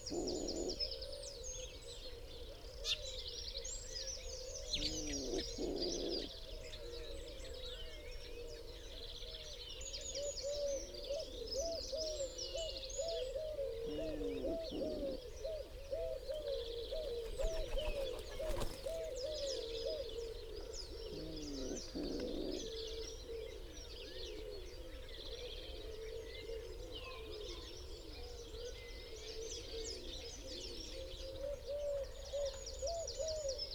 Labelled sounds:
Common Wood Pigeon (Columba palumbus)
- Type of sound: call